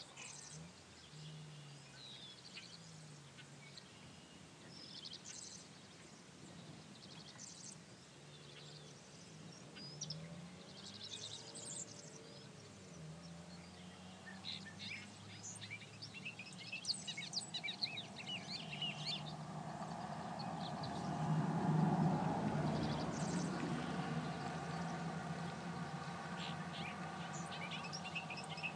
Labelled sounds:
Bobolink (Dolichonyx oryzivorus)
- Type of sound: song